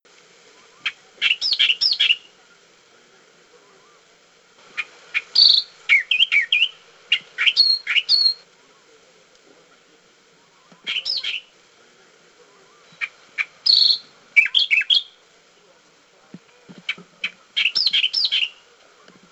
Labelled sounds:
Clamorous Reed Warbler (Acrocephalus stentoreus)
- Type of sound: song
- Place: Bipolo, Timor, Indonesia
- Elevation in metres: 5
- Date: 2013-08-24 10:00